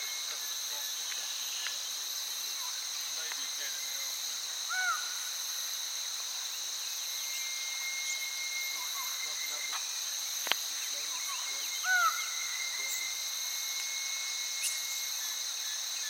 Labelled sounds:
Twelve-wired Bird-of-paradise (Seleucidis melanoleucus)
- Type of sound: call
- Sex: male
- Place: North Fly, Western Province, Papua New Guinea
- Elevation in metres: 30
- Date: 2019-09-07 06:30
- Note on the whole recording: Calls from single individual on west side of North Fly River. Calls are high whistling notes, heard at 0:07, 0:13, 0:21, 0:33, 0: 38, and 0:52